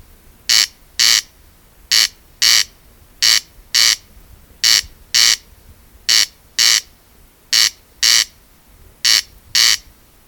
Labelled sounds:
Corn Crake (Crex crex)
- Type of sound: song